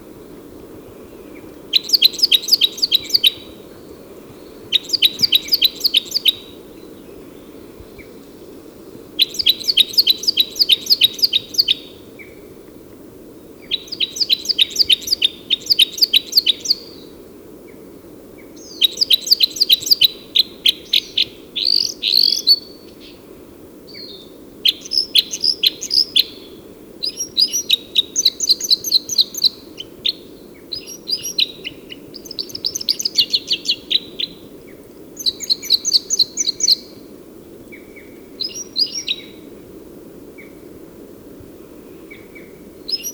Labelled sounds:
Parrot Crossbill (Loxia pytyopsittacus)